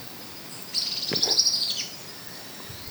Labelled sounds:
Southern Bristle Tyrant (Pogonotriccus eximius)
- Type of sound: song
- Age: adult
- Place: Estrada Parque, Prados, Minas Gerais, Brazil
- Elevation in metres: 1100
- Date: 2021-11-16 10:30